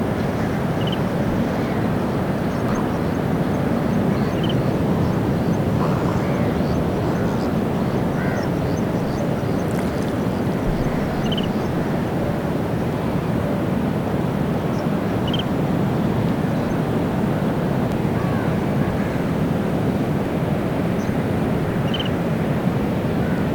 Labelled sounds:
Greater Sand Plover (Charadrius leschenaultii)
- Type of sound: call
- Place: East Khwar, Salalah, Oman
- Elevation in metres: 0
- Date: 2019-06-11 07:30
- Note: Isolated individual feeding in relaxed manner early morning on muddy gravel, in loose company of a Ruddy Turnstone - long recording (available), filtered significantly to shorten intervals